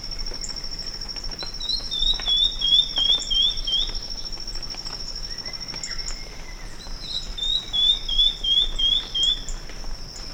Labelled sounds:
Dusky Leaftosser (Sclerurus obscurior)
- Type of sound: song